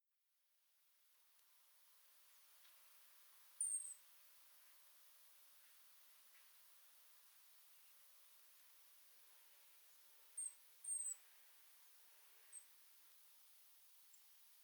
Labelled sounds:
Eurasian Blue Tit (Cyanistes caeruleus)
- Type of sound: alarm call
- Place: Arnhem, Arnhem, Gelderland, Netherlands
- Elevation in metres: 10
- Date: 2017-02-25 16:19
- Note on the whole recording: Almost hurtfull to the ears